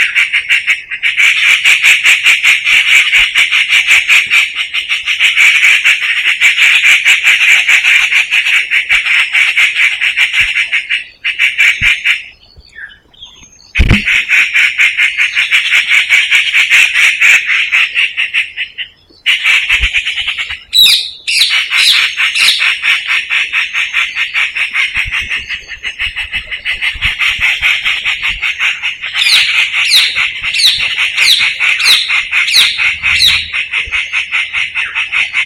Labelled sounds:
Rufous Treepie (Dendrocitta vagabunda)
- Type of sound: call